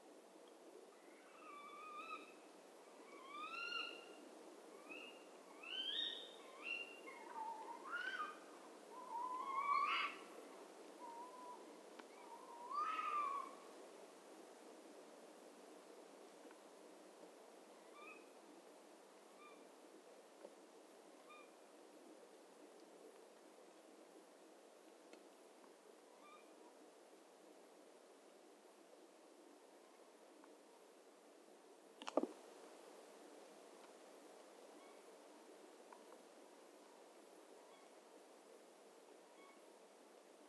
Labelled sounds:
Tawny Owl (Strix aluco)
- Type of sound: call
- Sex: female
- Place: Bobingen / Schwettinger -in Bayern, Germany
- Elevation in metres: 516
- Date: 2018-09-16